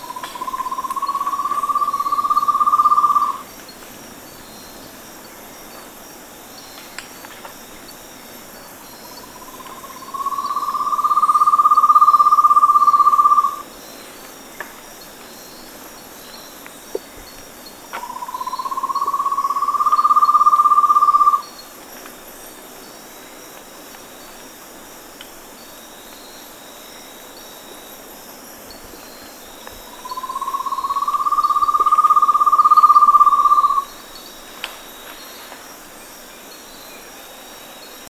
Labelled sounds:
Buff-fronted Owl (Aegolius harrisii)
- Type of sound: canto